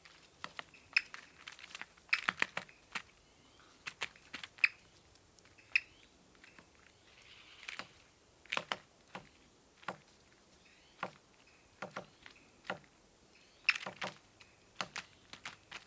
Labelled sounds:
Black-backed Woodpecker (Picoides arcticus)